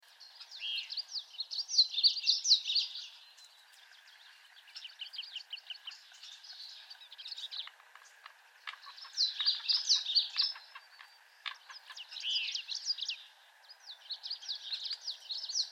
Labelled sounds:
Common Yellowthroat (Geothlypis trichas)
- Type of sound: call, song
- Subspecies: chryseola
- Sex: male
- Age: adult
- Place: San Bernardino National Wildlife Refuge, Cochise County, Arizona, United States
- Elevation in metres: 1100
- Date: 2020-04-10 06:44
- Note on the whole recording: singing from the tops of cattails; another in the background; interval altered at 0:32; recently returned to its breeding grounds